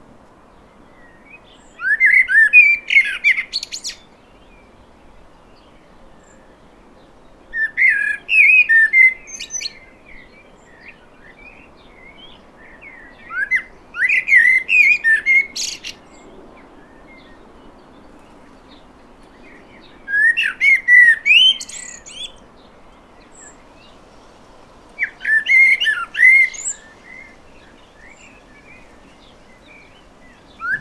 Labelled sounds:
Common Blackbird (Turdus merula)
- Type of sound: song
- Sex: male
- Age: adult
- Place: Arrondissement de Poitiers (near Poitiers), Vienne, Nouvelle-Aquitaine, France
- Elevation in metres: 100
- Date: 2023-06-04 16:30